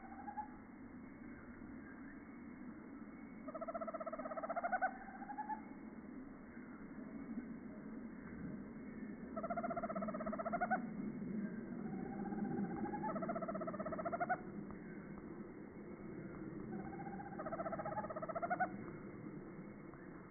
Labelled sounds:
Tropical Screech Owl (Megascops choliba)
- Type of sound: song